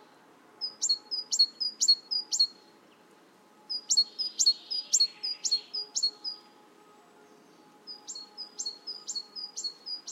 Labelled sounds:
Great Tit (Parus major)
- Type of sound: song